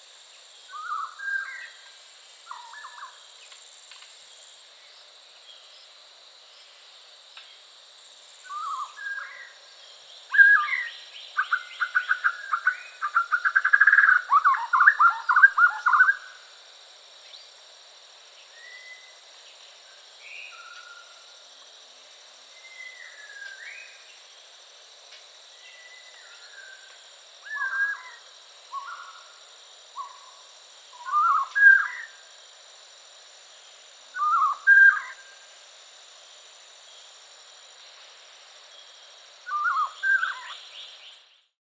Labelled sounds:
White-crowned Shama (Copsychus stricklandii)
- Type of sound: song